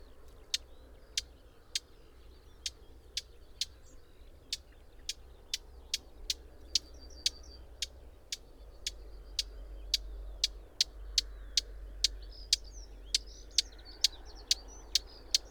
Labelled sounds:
Lesser Whitethroat (Curruca curruca)
- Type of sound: call